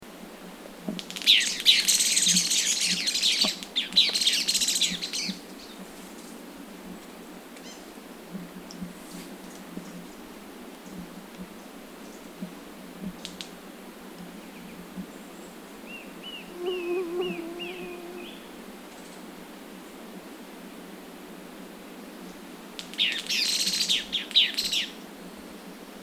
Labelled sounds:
Three-striped Flycatcher (Conopias trivirgatus)
- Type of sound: song
- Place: Guarau, Peruibe, Sao Paulo, Brazil
- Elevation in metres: 10
- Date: 2012-07-20 11:00